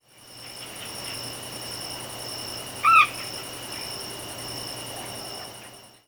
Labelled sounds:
Common Moorhen (Gallinula chloropus)
- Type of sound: call, nocturnal, prrrru call
- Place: Marjal dels Moros (Sagunt), Valencia, Comunidad Valenciana, Spain
- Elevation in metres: 0
- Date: 2020-06-17 22:26